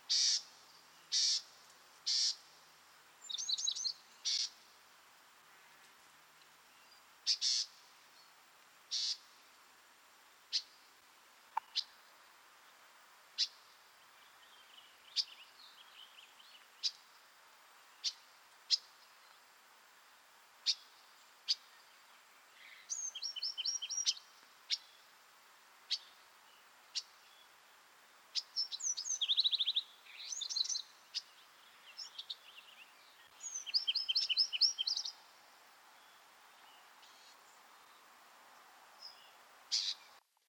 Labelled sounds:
Bewick's Wren (Thryomanes bewickii)